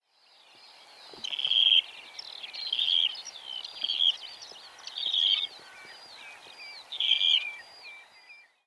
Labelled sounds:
Dunlin (Calidris alpina)
- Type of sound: call
- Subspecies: schinzii
- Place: Coastal meadows near Põgari-Sassi, Estonia
- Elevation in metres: 0
- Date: 2021-06-04 06:30